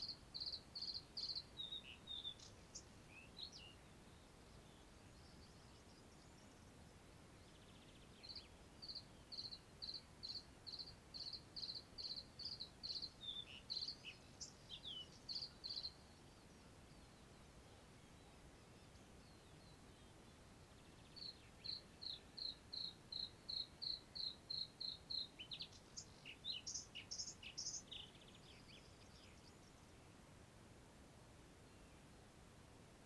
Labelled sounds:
Bluethroat (Luscinia svecica)
- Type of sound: song